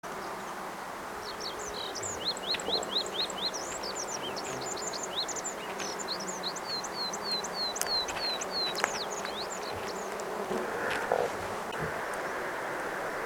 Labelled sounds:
Olive-backed Pipit (Anthus hodgsoni)
- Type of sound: song
- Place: Momskiy Natsional'nyy Ulus, Sakha Republic, Russian Federation
- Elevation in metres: 750
- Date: 2021-07-06 07:00